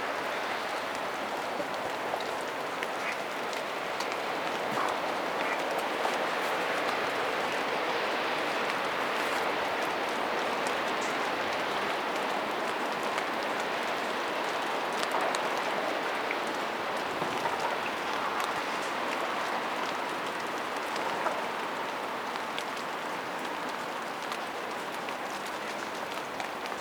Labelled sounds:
Greater Scaup (Aythya marila)